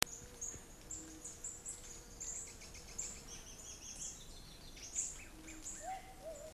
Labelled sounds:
Blue-winged Mountain Tanager (Anisognathus somptuosus)
- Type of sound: call
- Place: Urpuma, Sandillani, PNN Cotapata, La Paz, Bolivia
- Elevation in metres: 1950